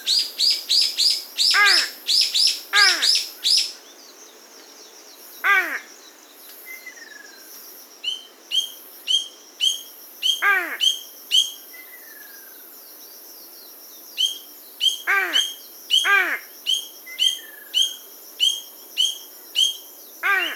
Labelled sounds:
Brown-eared Bulbul (Hypsipetes amaurotis)
- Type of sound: call